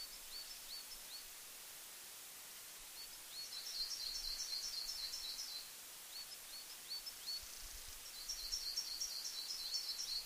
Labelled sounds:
Coal Tit (Periparus ater)